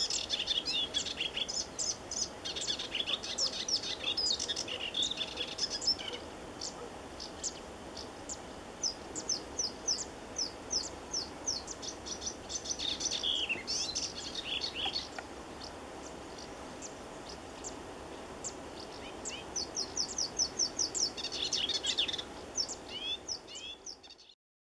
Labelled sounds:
Melodious Warbler (Hippolais polyglotta)
- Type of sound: song